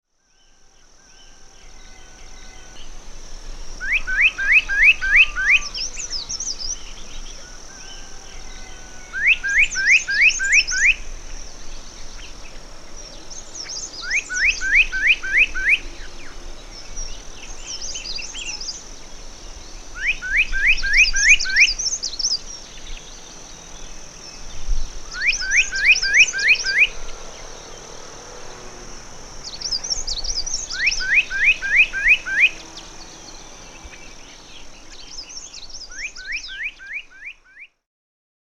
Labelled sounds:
Spot-breasted Parrotbill (Paradoxornis guttaticollis)
- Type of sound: song
- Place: Sapa, Vietnam
- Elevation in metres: 1800